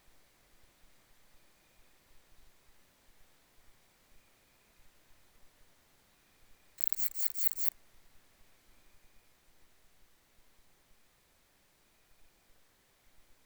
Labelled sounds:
Akarnanika Greek Bush-cricket (Parnassiana nigromarginata)
- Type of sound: calling song
- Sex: male
- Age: adult
- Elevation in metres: 1400
- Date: 2011-08-12 00:16
- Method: studio recording
- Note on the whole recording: original filename: PANI1104.wav, Dateireihenfolge 01,02,k1,03,04; Tier in großem Drosophilaglas, Mikro darin